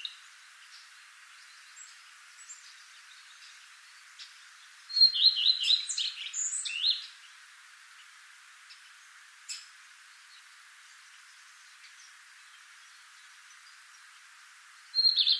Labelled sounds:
Common Redstart (Phoenicurus phoenicurus)
- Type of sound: Song